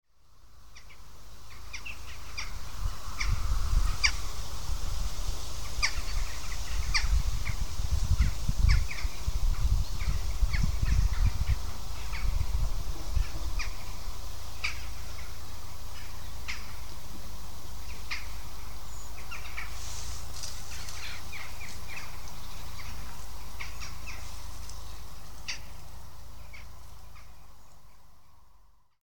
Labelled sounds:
Western Jackdaw (Coloeus monedula)
- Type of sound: flight call
- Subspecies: monedula
- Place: Tavastila, Kotka, Kymenlaakso, Finland
- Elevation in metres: 10
- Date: 2014-10-04 14:03